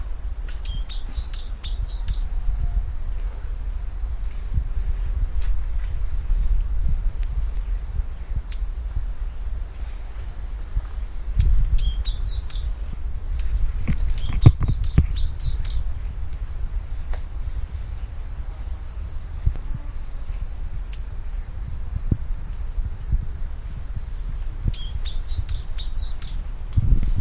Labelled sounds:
Golden-tailed Sapphire (Chrysuronia oenone)
- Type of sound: song
- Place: Aguas Verdes, San Martin, Peru
- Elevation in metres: 500
- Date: 2006-09-25 10:00
- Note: The best I could do, bird well seen. Not sure about the altitude